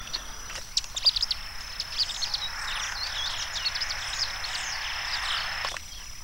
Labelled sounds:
Short-tailed Swift (Chaetura brachyura)
- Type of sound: call
- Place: Represa El Guamo, Monagas, Venezuela
- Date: 2003-08-01 17:00
- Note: ID certainty 100%. (Archiv. tape 175 side A track 9 seq. D)